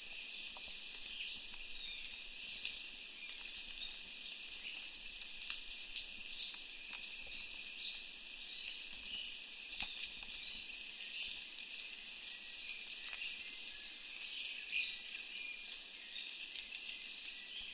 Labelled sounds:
Red-necked Tanager (Tangara cyanocephala)
- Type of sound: call